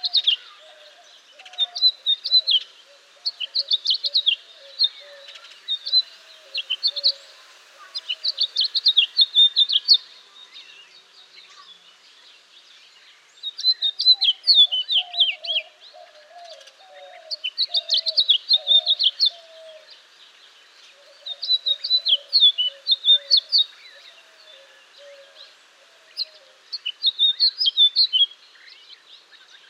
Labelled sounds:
House Finch (Haemorhous mexicanus)